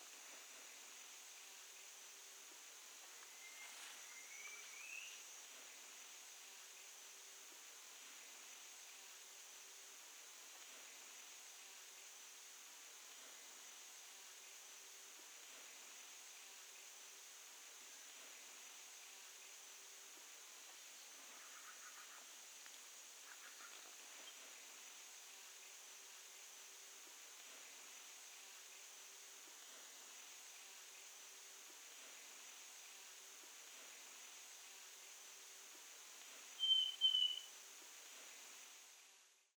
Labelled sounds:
Green Hylia (Hylia prasina)
- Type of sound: song